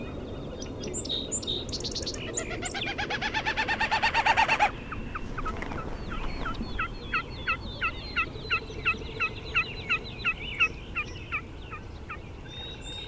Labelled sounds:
Wilson's Snipe (Gallinago delicata)
- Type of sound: winnowing and display calls
- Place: Kettle Moraine State Park, South Unit, Waukesha Co., Wisconsin, United States
- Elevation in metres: 270
- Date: 2010-04-18 08:30